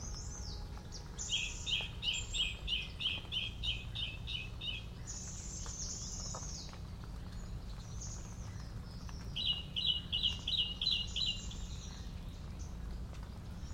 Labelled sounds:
Zappey's Flycatcher (Cyanoptila cumatilis)
- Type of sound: song
- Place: hill park above Pingwu, Sichuan, China
- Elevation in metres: 1400
- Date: 2014-07-20 08:10